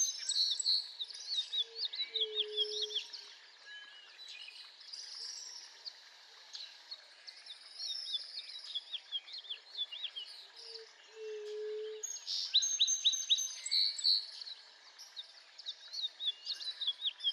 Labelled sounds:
Song Sparrow (Melospiza melodia)
- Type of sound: song